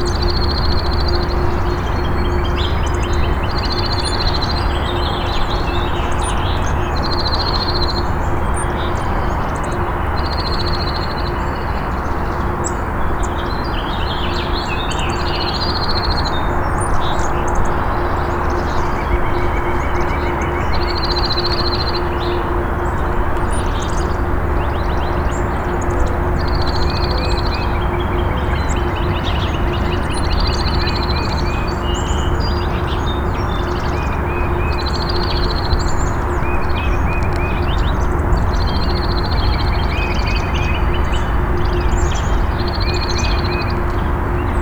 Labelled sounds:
Dark-eyed Junco (Junco hyemalis)
- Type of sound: song